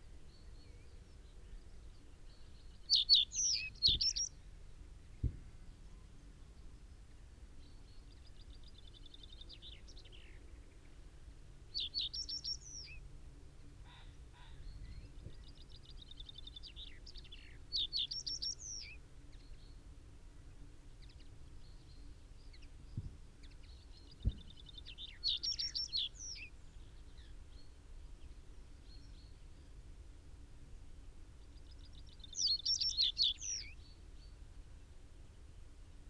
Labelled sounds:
Common Reed Bunting (Emberiza schoeniclus)
- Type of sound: song